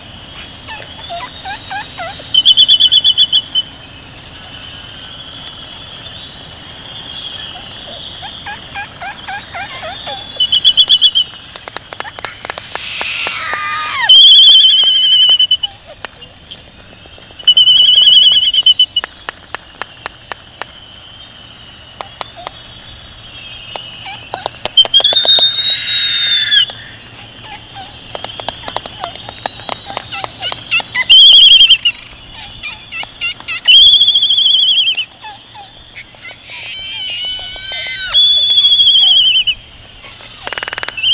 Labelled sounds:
Laysan Albatross (Phoebastria immutabilis)